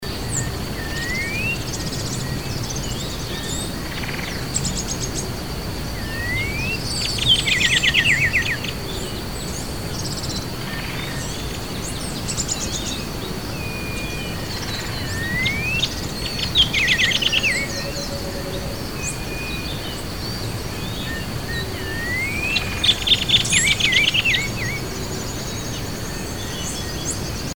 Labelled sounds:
Black-winged Saltator (Saltator atripennis)
- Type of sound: song
- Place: Pichincha: 4.5 km SE Nanegal, Ecuador
- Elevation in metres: 1300
- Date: 2016-11-08 06:32
- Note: Garden